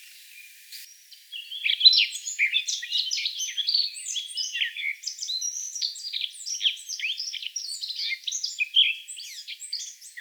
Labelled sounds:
Eurasian Blackcap (Sylvia atricapilla)